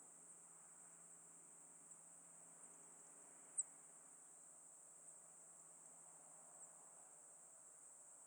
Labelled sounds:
Rock Bunting (Emberiza cia)
- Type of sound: nocturnal flight call
- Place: Baix Camp (near Riudecols), Tarragona, Catalunya, Spain
- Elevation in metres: 320
- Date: 2019-12-07 05:30